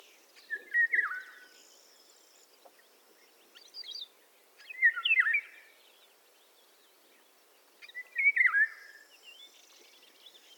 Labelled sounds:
Eurasian Golden Oriole (Oriolus oriolus)
- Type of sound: call
- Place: Finca La Mediana, Almonte, Huelva (S Spain), Spain
- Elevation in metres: 40
- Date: 2007-04-27 16:00